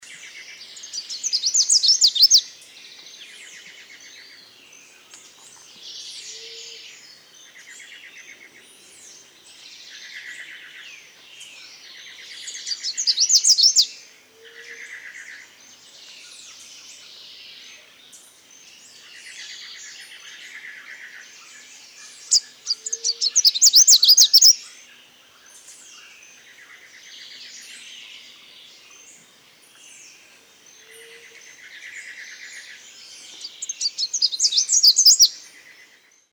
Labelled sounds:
Rufous-capped Warbler (Basileuterus rufifrons)
- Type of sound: Song
- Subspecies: mesochrysus
- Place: Minca, Magdalena, Colombia
- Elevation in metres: 600
- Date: 2012-04-18 06:22
- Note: Beside road out of Minca towards Santa Marta. Disturbed secondary growth